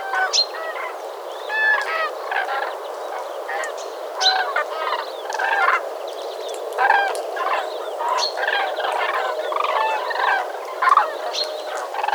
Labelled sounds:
Common Crane (Grus grus)
- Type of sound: flight call